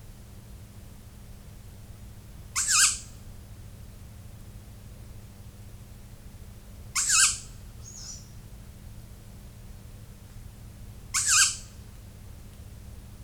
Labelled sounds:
Tawny Owl (Strix aluco)
- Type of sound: begging call